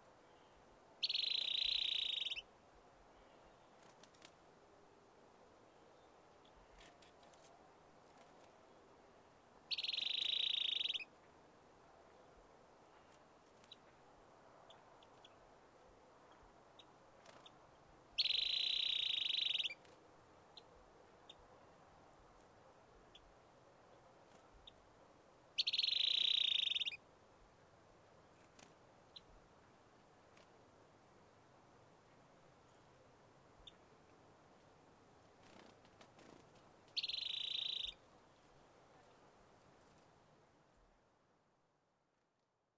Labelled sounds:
Tufted Tit-Tyrant (Anairetes parulus)
- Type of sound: song